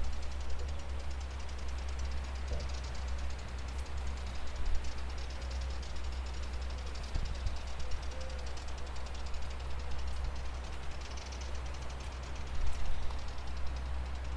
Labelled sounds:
Sardinian Warbler (Curruca melanocephala)